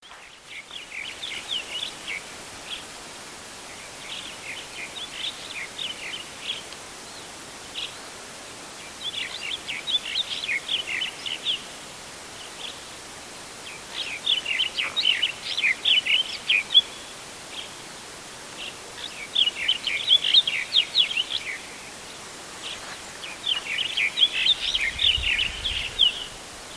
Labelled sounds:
Mountain Wheatear (Myrmecocichla monticola)
- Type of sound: song
- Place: Aberdeen Plain, Western District, Eastern Cape, South Africa
- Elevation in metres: 900
- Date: 2018-10-03 05:00